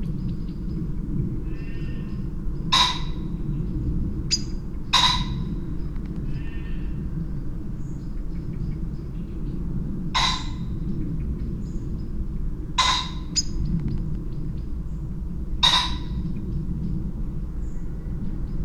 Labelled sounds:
Common Pheasant (Phasianus colchicus)